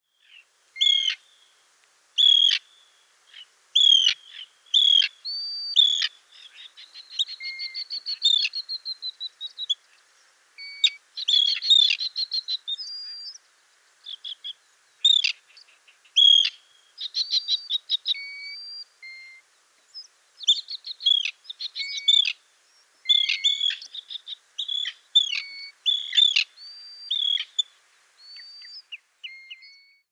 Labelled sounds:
Arctic Tern (Sterna paradisaea)
- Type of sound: begging call, call
- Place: Falkvåltjänarna, Storsjö, Härjedalen, Sweden
- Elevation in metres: 900
- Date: 2021-07-16 18:52